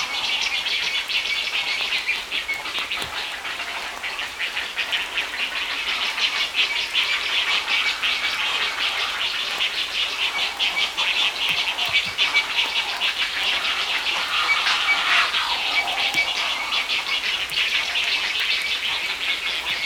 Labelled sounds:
Grey Heron (Ardea cinerea)